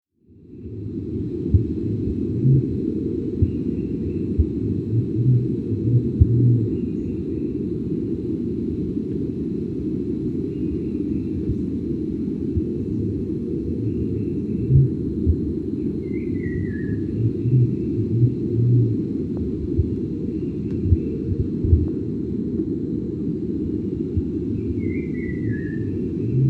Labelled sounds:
Blue-billed Curassow (Crax alberti)
- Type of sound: booming
- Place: RNA El Paujil, Santander, Colombia
- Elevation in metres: 310
- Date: 2011-02-02 08:00